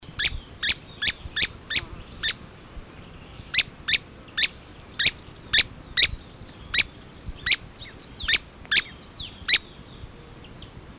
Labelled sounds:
Necklaced Spinetail (Synallaxis stictothorax)
- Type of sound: alarm
- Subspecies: stictothorax
- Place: Guayas: Colinas de Engunga, Ecuador
- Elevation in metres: 300
- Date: 1992-07-23 06:20